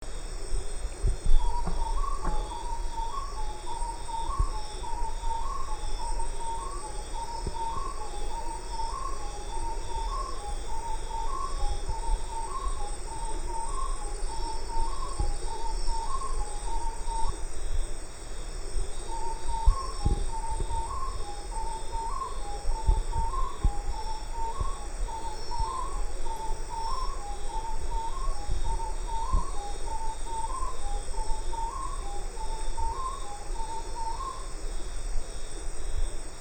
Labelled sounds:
Starred Wood Quail (Odontophorus stellatus)
- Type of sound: song
- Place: Ramal Icuriã, Assis Brasil, Acre, Brazil
- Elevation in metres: 320
- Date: 2013-06-25 17:00